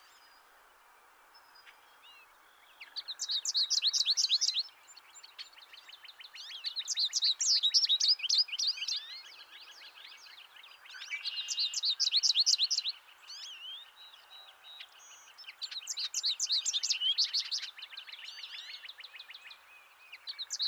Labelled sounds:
American Goldfinch (Spinus tristis)